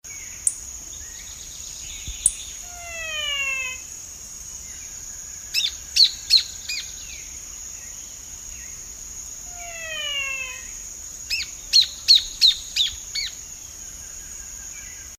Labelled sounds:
Little Thornbird (Phacellodomus sibilatrix)
- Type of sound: call, song
- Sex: male
- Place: Parque Nacional Chaco, Chaco, Argentina
- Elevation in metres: 80
- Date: 2016-11-09 09:30
- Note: Call and song from within a dense shrub in Quebrachal section of wet Chaco forest, about 10ft away. Amplified with Audacity